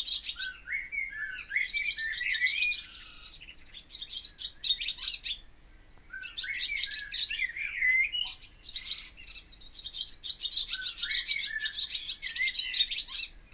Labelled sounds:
Barn Swallow (Hirundo rustica)
- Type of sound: song